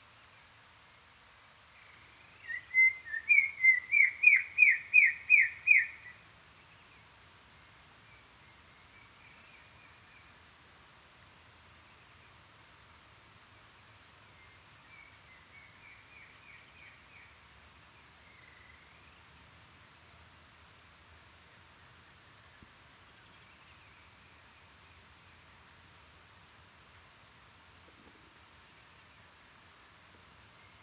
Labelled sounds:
White-browed Antpitta (Hylopezus ochroleucus)
- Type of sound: song